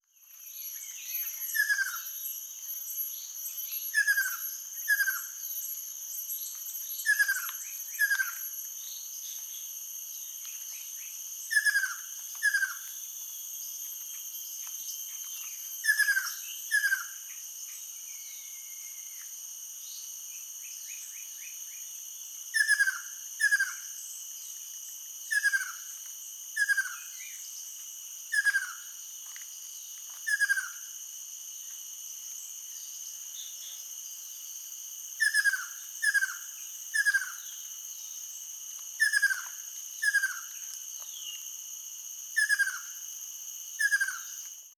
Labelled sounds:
Ruddy Kingfisher (Halcyon coromanda)
- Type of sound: song
- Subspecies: minor
- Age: adult
- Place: Johor Bahru District (near Johor Bahru), Johor, Malaysia
- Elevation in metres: 0
- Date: 2023-02-18 08:00